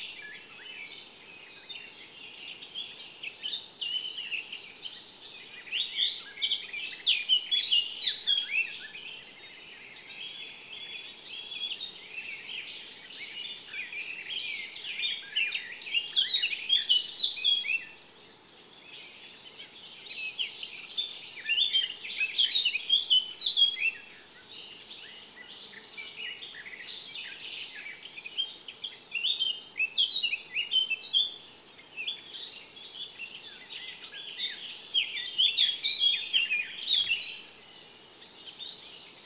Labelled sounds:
Eurasian Blackcap (Sylvia atricapilla)
- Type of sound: song